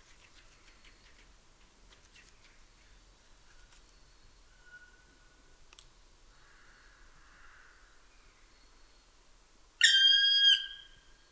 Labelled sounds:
Black Woodpecker (Dryocopus martius)
- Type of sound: song